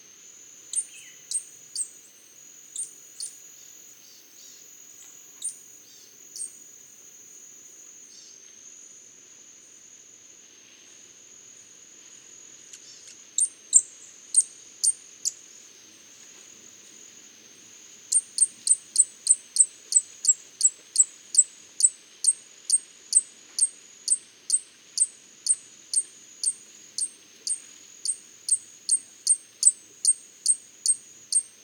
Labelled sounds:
Rufous-tailed Hummingbird (Amazilia tzacatl)
- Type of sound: song
- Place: Pipeline road, Panama
- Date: 2015-02-21 17:00